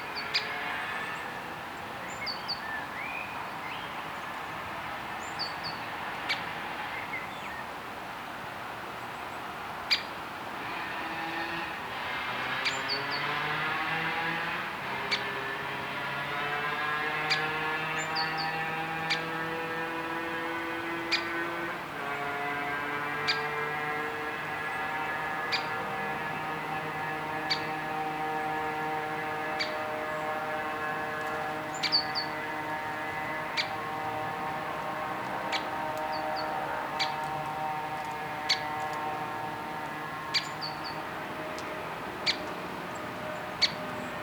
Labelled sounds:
Great Spotted Woodpecker (Dendrocopos major)
- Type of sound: call